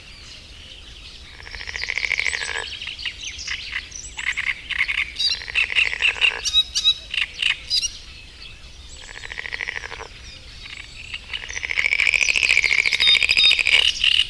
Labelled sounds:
Marsh Frog (Pelophylax ridibundus)
- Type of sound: advertisement call